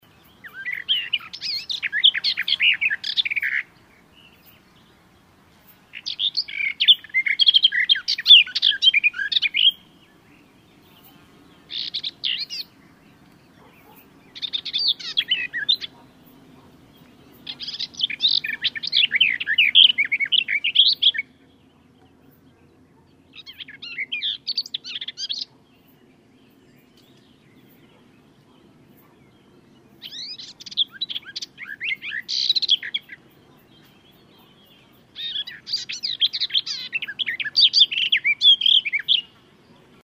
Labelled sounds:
Garden Warbler (Sylvia borin)
- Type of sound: song
- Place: Regató, PN Montserrat, Spain
- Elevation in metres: 800
- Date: 2010-07-08 10:27